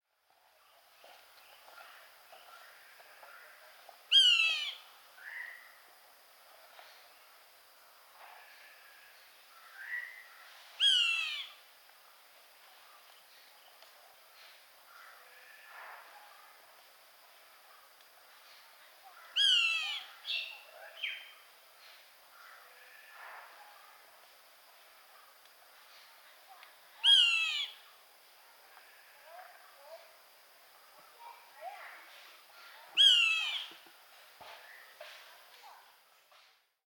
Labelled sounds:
Lesser Yellownape (Picus chlorolophus)
- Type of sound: call
- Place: Thattekad, Ernakulam, Kerala, India
- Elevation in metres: 50
- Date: 2018-03-12 11:30